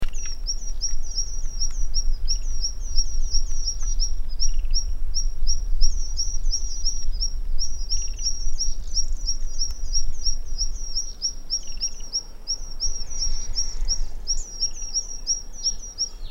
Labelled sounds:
Rufous-gorgeted Flycatcher (Ficedula strophiata)
- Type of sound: call
- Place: Mandala Pass, Arunachal Pradesh, India
- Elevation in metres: 2000
- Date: 2011-04-15 06:30